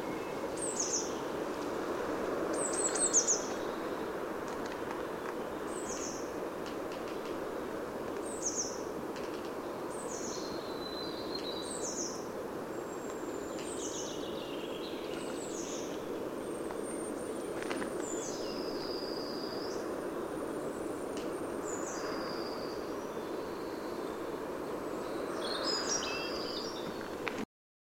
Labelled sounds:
Eurasian Blue Tit (Cyanistes caeruleus)
- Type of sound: call